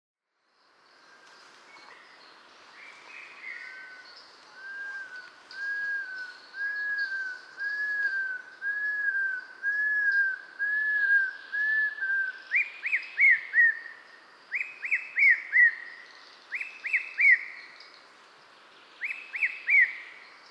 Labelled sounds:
Barred Long-tailed Cuckoo (Cercococcyx montanus)